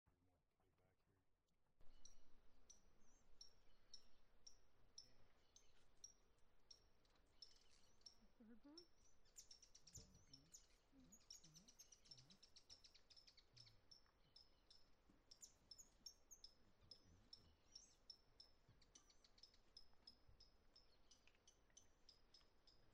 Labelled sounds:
Streak-fronted Thornbird (Phacellodomus striaticeps)
- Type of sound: call, song
- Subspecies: striaticeps
- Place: SW of Saipina, Rio Mizque valley, Santa Cruz dept., Bolivia
- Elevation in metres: 1400
- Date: 2016-09-08 13:30